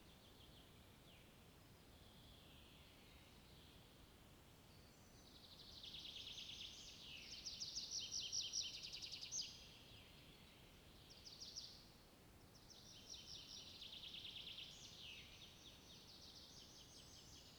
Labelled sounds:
Tree Pipit (Anthus trivialis)
- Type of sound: song